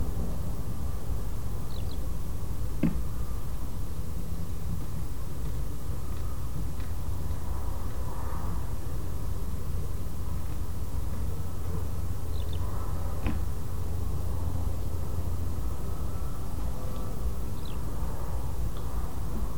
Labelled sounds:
Eurasian Skylark (Alauda arvensis)
- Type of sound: flight call, nocturnal flight call
- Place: Great Britain (near Hunmanby), North Yorkshire, England, United Kingdom
- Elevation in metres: 60
- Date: 2020-09-17 05:37